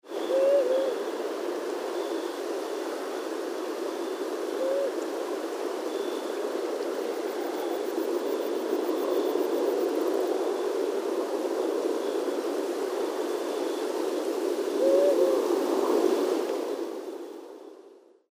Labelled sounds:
Eurasian Eagle-Owl (Bubo bubo)
- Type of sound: song
- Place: Otok Ciovo, Općina Trogir, Split-Dalmatia County, Croatia
- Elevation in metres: 200
- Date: 2022-08-21 21:00